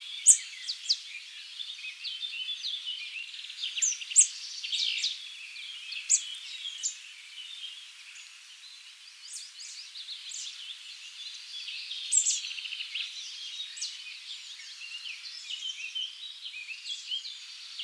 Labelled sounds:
Marsh Tit (Poecile palustris)
- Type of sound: call
- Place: Augsburg, Siebentischwald, naer Lech km:49, 8, Germany
- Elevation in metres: 500
- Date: 2014-06-14 07:30
- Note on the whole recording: in mixed forest at a forest-street